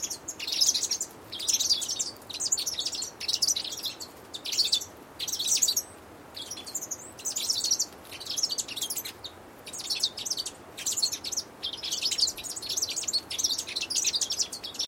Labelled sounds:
Giant Conebill (Conirostrum binghami)